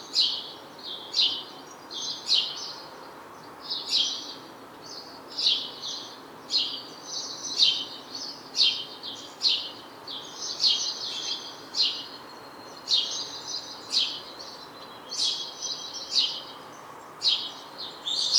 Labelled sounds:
House Sparrow (Passer domesticus)
- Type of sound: call